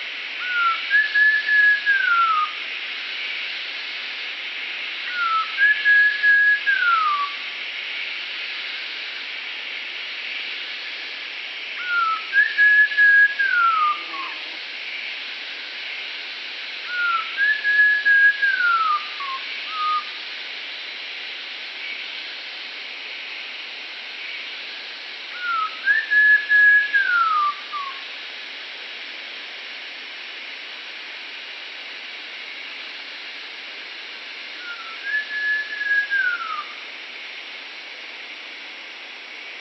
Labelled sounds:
Black-throated Wren-Babbler (Turdinus atrigularis)
- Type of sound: song